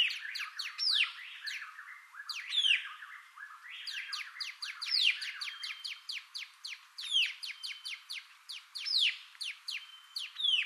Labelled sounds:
White-capped Tanager (Sericossypha albocristata)